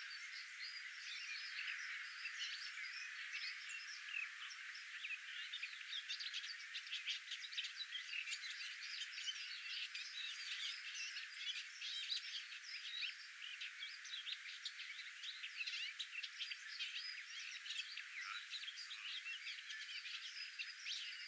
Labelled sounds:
Eastern Olivaceous Warbler (Iduna pallida)
- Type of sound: song
- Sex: male
- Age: adult
- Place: Stepantsminda, Mtskheta-Mtianeti, Georgia
- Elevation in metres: 1700
- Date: 2015-05-11 07:14